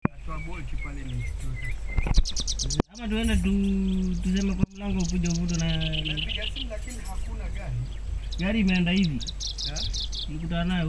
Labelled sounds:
Singing Bush Lark (Mirafra cantillans)
- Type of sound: song
- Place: Tsavo N. Park, Tsavo N. Park, Taita-Taveta County, Kenya
- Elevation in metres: 190
- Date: 2019-11-13 18:00